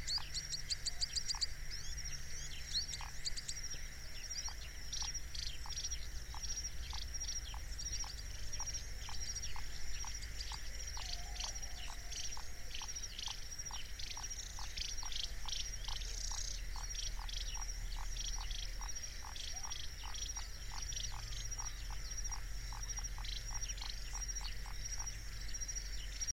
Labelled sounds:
Winding Cisticola (Cisticola marginatus)
- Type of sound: song